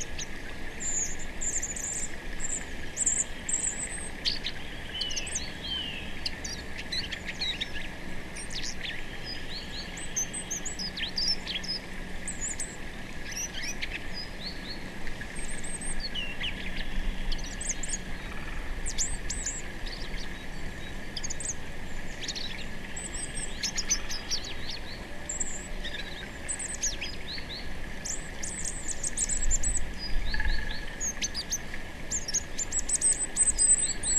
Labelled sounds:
European Robin (Erithacus rubecula)
- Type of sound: song